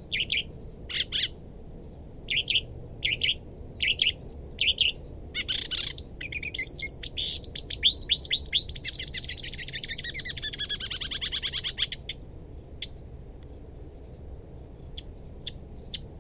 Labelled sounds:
Marsh Warbler (Acrocephalus palustris)
- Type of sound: song